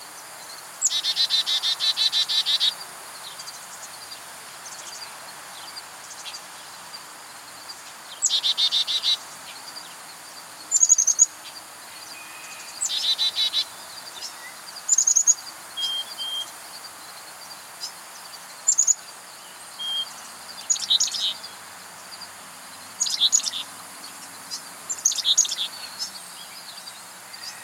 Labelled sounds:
Black-capped Chickadee (Poecile atricapillus)
- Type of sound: call, song
- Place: Delano (near Wichita), Sedgwick County, Kansas, United States
- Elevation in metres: 400
- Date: 2019-10-05 11:12